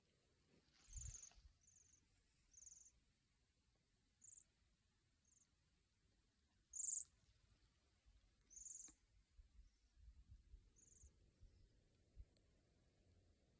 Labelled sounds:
Bohemian Waxwing (Bombycilla garrulus)
- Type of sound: call
- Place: Goshute Mountains Hawkwatch, Elko County, Nevada, United States
- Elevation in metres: 2700